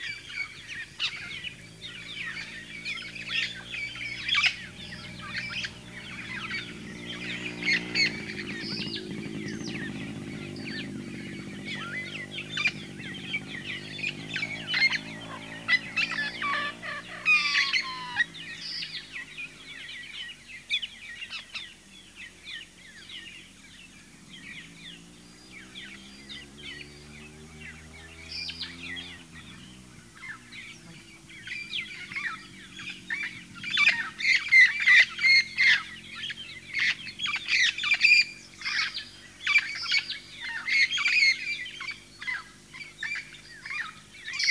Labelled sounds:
Red-lored Amazon (Amazona autumnalis)
- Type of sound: call